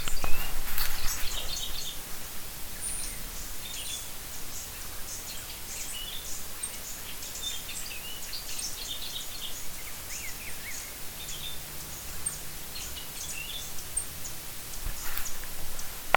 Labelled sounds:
Large-footed Finch (Pezopetes capitalis)
- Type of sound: call, song
- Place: Provedencia Road, Costa Rica
- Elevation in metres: 3000
- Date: 2018-03-05 13:00